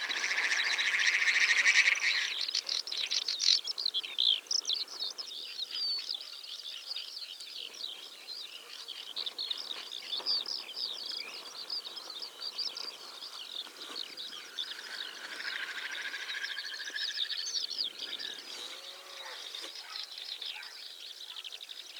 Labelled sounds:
Swinhoe's Snipe (Gallinago megala)